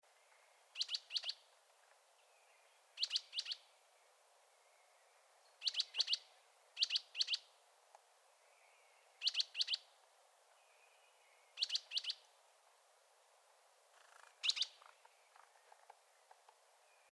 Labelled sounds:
Great Tit (Parus major)
- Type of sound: call
- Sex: male
- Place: Naturpark Stromberg-Heuchelberg, Baden-Württemberg, Germany
- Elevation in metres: 380
- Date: 2014-02-19 17:30